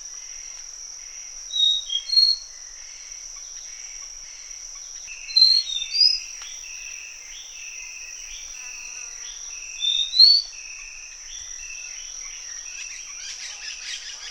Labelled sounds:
Furtive Flycatcher (Ficedula disposita)
- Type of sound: song